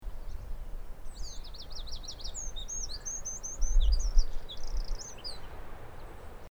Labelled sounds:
Eurasian Wren (Troglodytes troglodytes)
- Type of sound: song
- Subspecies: zetlandicus
- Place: Thistle Court (near Virkie), Shetland Islands, Scotland, United Kingdom
- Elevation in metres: 40
- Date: 2021-09-18 08:00
- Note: Autumn song phrase from bird in garden